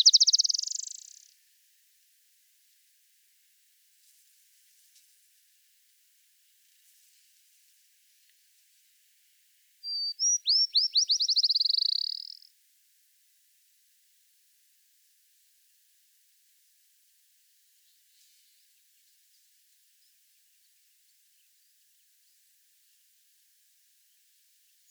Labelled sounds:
Black-chinned Sparrow (Spizella atrogularis)
- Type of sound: song